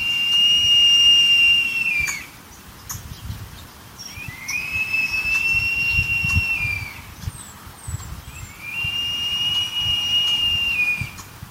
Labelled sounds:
European Honey Buzzard (Pernis apivorus)
- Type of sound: call